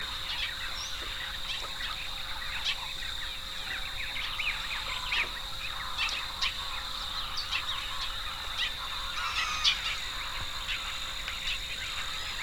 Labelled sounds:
Unicolored Blackbird (Agelasticus cyanopus)
- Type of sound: call
- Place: Transpantaneira, Mato Grosso, Brazil
- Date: 2005-07-28 07:45
- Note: ID certainty 100%. (Archiv. tape 376 side B track 9 seq. A)